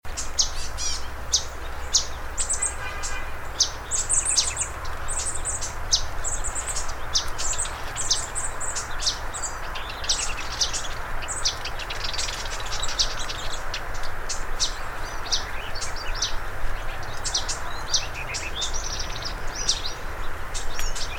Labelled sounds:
American Yellow Warbler (Setophaga aestiva)
- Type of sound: call, flight call
- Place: Swan Lake, Victoria, Vancouver Island, BC, Canada
- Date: 2012-09-02 07:55